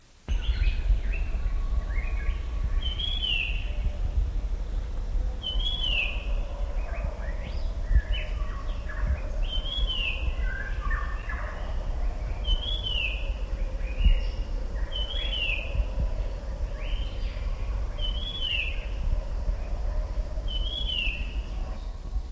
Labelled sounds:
Puff-throated Babbler (Pellorneum ruficeps)
- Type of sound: call
- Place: on the edge of Khao Yai NP, Thailand
- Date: 1996-06-01
- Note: Previously published on AVoCet as AV5397. Certainty: 100%. ID determined by: not specifically indicated; recordist normally sees birds recorded and indicates if any question; distinctive. GPS: estimate from Google Earth. Habitat: in limestone